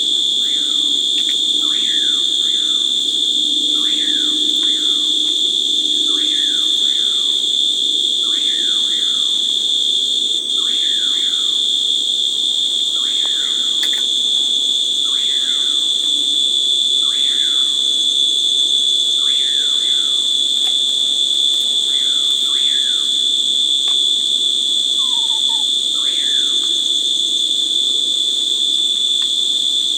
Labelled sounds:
Eastern Screech Owl (Megascops asio)
- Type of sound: whinny